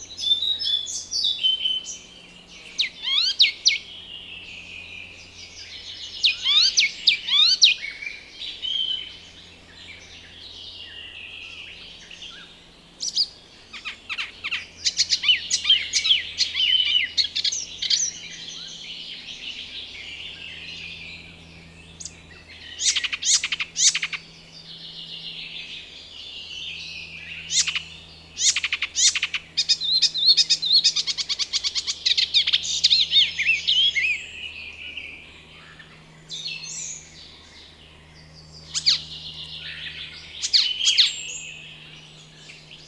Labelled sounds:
Icterine Warbler (Hippolais icterina)